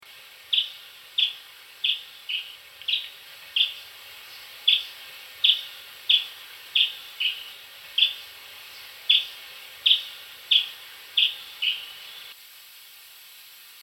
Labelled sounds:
Grey-crowned Warbler (Phylloscopus tephrocephalus)
- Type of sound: call
- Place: E Tonkin, Vietnam